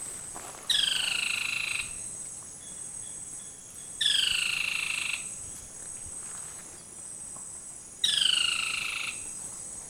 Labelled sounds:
Olive-backed Foliage-gleaner (Automolus infuscatus)
- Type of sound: song
- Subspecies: badius
- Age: adult
- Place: Mitú - Mitú Cachivera, Colombia
- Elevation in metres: 190
- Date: 2019-08-02 15:00
- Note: Presumed race badius. Sounds very different from the birds I know quite well from Ecuador. Both call and song are different. The song is notably faster, the call is sharper. The bird also felt more rufous, and I believe it had a pale iris. Calling from dense white sand forest along the trail